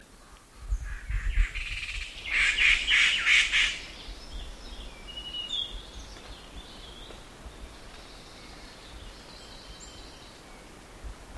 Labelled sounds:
Malia (Malia grata)
- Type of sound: call
- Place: Sulawesi; Lore Lindu NP, above Anaso, Indonesia
- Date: 2000-04-03
- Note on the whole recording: Previously published on AVoCet as AV5273. Certainty: 100%. ID determined by: seen. GPS: Xeno-canto. seem to be duetting